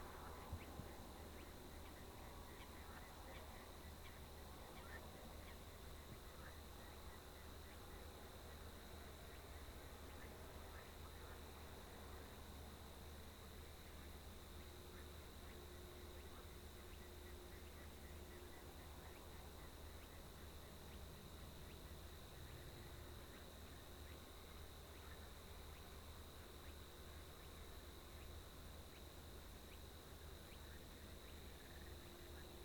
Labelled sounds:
Spotted Crake (Porzana porzana)
- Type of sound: song